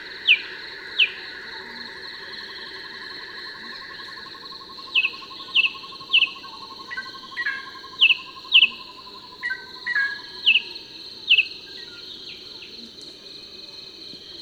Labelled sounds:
Ashy Drongo (Dicrurus leucophaeus)
- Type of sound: song